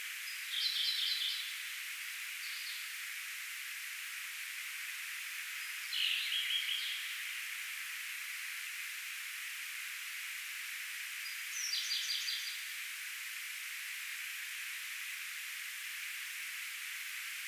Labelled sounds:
Siberian Blue Robin (Larvivora cyane)
- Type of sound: song